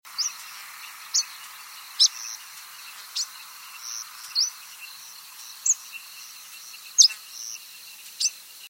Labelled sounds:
Pin-tailed Whydah (Vidua macroura)
- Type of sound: Call
- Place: Kruger NP, South Africa
- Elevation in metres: 300
- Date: 2009-12-27 17:18